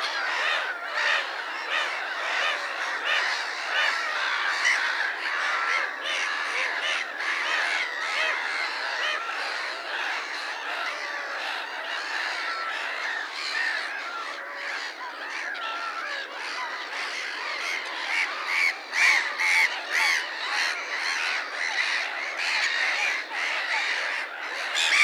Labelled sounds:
Black-headed Gull (Chroicocephalus ridibundus)